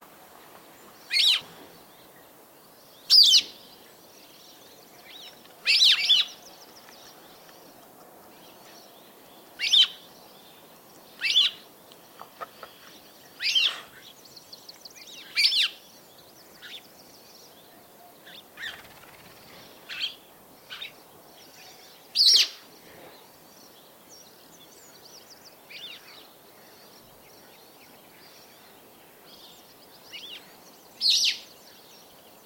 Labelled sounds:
Rock Sparrow (Petronia petronia)
- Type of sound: call
- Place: Oukaimeden, Morocco
- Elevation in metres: 2600
- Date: 2012-05-01 06:00